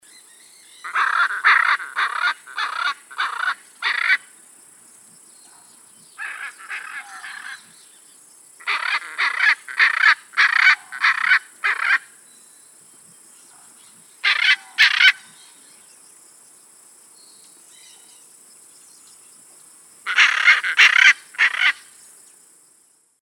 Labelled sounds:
Hyacinth Macaw (Anodorhynchus hyacinthinus)
- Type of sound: call
- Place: Porto Murtinho, Mato Grosso do Sul, Brazil
- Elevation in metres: 125
- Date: 2000-01-13 12:24
- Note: Wet pasture with scattered trees. Pair